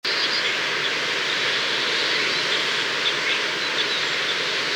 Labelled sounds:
Parrot Crossbill (Loxia pytyopsittacus)
- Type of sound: flight call
- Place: Skvallerhamnsudden, Arholma, Sweden
- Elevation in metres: 0
- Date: 2023-08-20 06:48